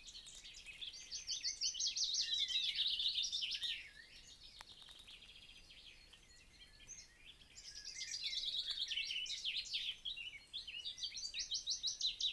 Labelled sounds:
Common Chaffinch (Fringilla coelebs)
- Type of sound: song